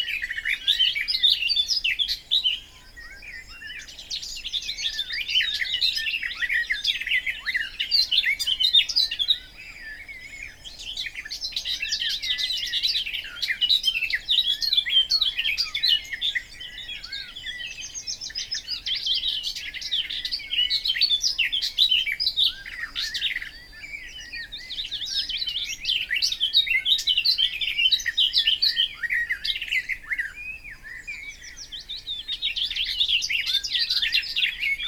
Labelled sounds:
Garden Warbler (Sylvia borin)
- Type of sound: song